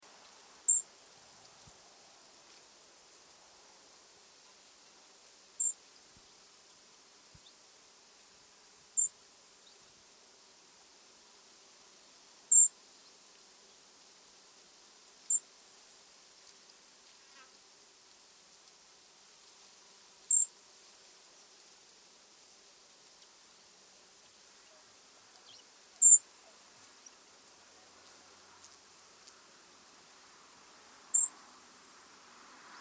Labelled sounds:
European Robin (Erithacus rubecula)
- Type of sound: call
- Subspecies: superbus
- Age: juvenile
- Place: Erjos, Tenerife, Canarias, Spain
- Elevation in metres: 1000
- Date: 2016-07-29